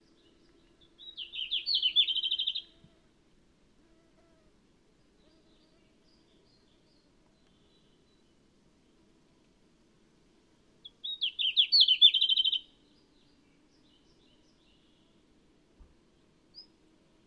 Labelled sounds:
Red-flanked Bluetail (Tarsiger cyanurus)
- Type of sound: song
- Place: Övertorneå Municipality, Norrbottens län, Sweden
- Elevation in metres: 110
- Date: 2020-06-15 10:00